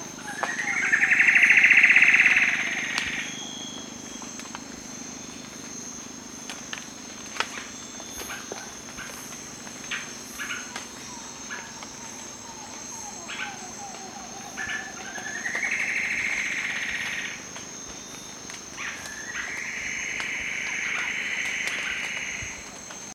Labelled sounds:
Plumbeous Antbird (Myrmelastes hyperythrus)
- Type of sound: song